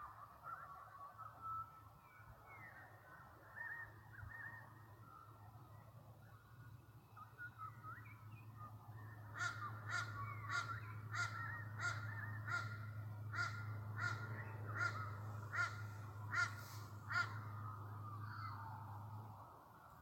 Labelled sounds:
Torresian Crow (Corvus orru)
- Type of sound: call